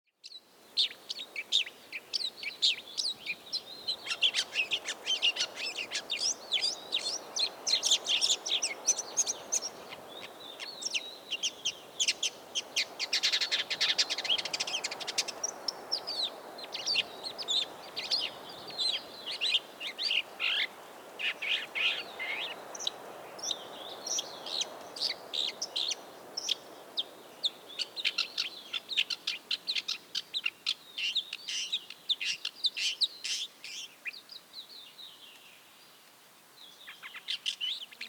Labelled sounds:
Isabelline Shrike (Lanius isabellinus)
- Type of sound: song
- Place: Babafaraji, Razavi Khorasan Province, Iran
- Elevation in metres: 950
- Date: 2022-05-05 10:40
- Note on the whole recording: Same bird as XC745704. High-pass filtered. sd702 + me66